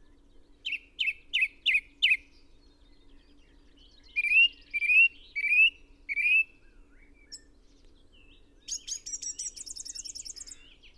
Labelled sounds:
Song Thrush (Turdus philomelos)
- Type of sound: song